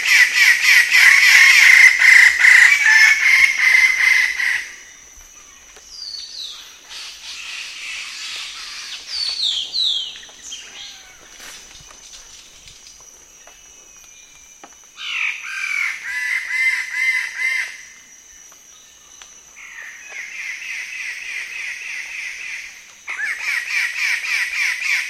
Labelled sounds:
Standardwing (Semioptera wallacii)